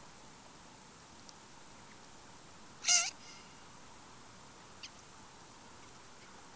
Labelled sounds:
Eurasian Teal (Anas crecca)
- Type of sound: call
- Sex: female
- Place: Saleen Creek, County Cork, Ireland
- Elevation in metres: 0
- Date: 2022-04-03 22:00